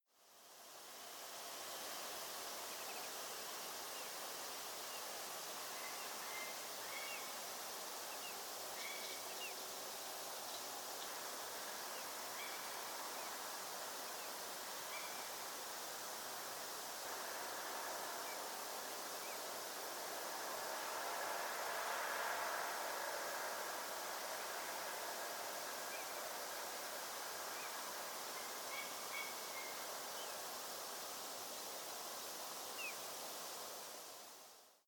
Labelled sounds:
Ruddy Turnstone (Arenaria interpres)
- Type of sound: nocturnal flight call
- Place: Tarnos, Landes, Nouvelle-Aquitaine, France
- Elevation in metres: 40
- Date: 2022-08-01 05:10